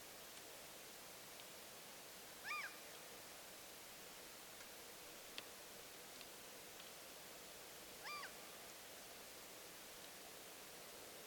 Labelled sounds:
Common Gull (Larus canus)
- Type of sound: nocturnal flight call
- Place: Gorredijk, Opsterland, Friesland, Netherlands
- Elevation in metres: 0
- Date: 2022-03-30 03:00